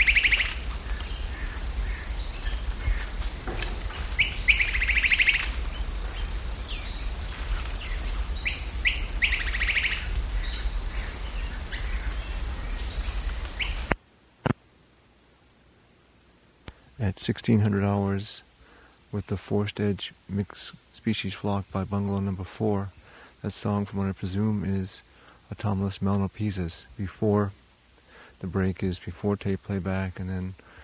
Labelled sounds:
Brown-rumped Foliage-gleaner (Automolus melanopezus)
- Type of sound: song